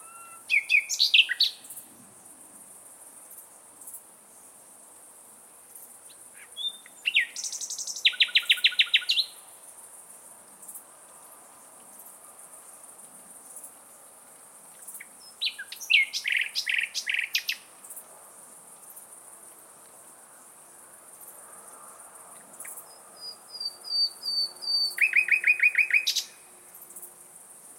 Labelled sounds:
Common Nightingale (Luscinia megarhynchos)
- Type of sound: song